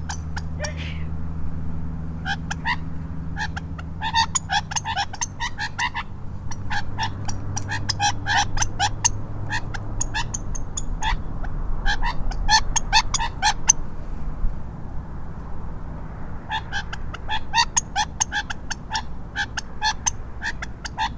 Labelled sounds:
Gambel's Quail (Callipepla gambelii)
- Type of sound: call